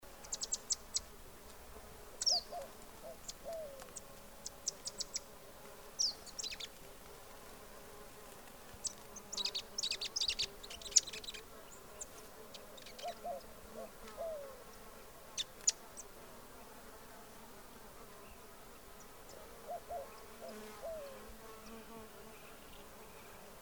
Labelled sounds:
Verdin (Auriparus flaviceps)
- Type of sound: call
- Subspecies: acaciarum
- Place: Arroyo Huatamote, near Percebu, Baja California, Mexico
- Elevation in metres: 100
- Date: 2008-05-08
- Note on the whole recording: interaction calls among regular calls